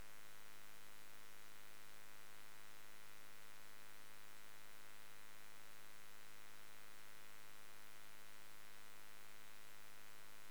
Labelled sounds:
Pink Bright Bush-cricket (Poecilimon roseoviridis)
- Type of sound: calling song
- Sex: male
- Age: adult
- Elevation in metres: 350
- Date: 2005-07-04
- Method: studio recording
- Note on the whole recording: original filename: PORV0509_250.wav, 3 specimens together